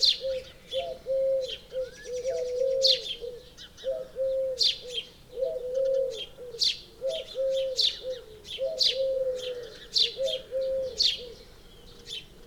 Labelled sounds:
Eurasian Tree Sparrow (Passer montanus)
- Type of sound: call